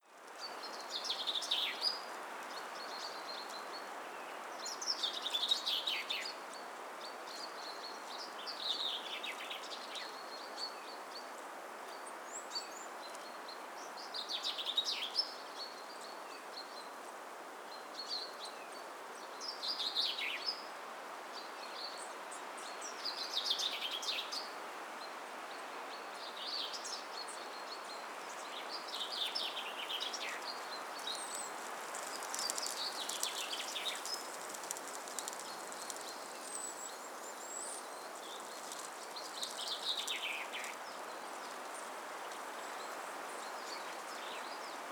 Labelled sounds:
Common Chaffinch (Fringilla coelebs)
- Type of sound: song
- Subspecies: coelebs
- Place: Sainte-Colombe-sur-Guette, Aude, Occitanie, France
- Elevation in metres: 1400
- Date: 2021-02-21 07:35